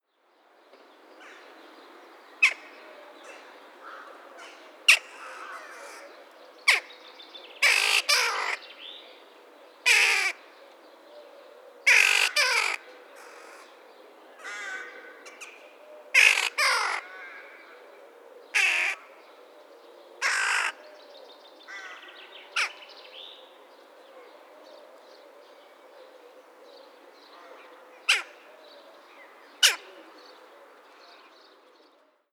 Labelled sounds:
Western Jackdaw (Coloeus monedula)
- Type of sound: call
- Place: Tychy, Tychy, śląskie, Poland
- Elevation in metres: 260
- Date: 2020-04-22 13:28
- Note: City park, bird on the ground, high pass filter 300 Hz 48 dB, ZOOM H1n